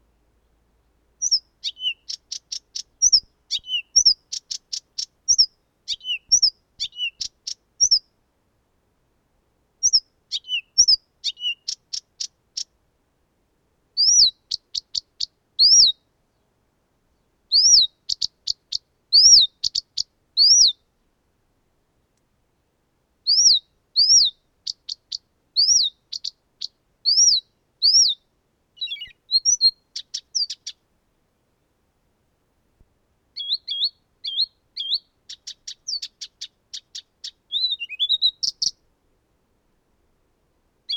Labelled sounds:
Blyth's Reed Warbler (Acrocephalus dumetorum)
- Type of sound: song
- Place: Slorstad, Aas, Akershus, Norway
- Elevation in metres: 110
- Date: 2014-06-13 00:15